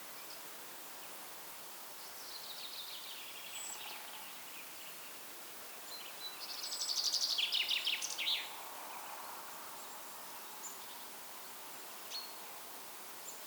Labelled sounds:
Eurasian Treecreeper (Certhia familiaris)